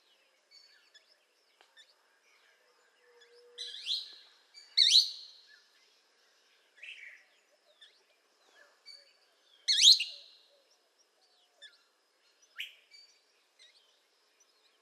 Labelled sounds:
Thick-billed Kingbird (Tyrannus crassirostris)
- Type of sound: call